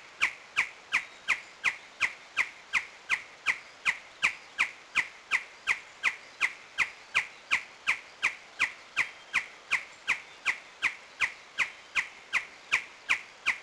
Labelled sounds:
Rufous-vented Tapaculo (Scytalopus femoralis)
- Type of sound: song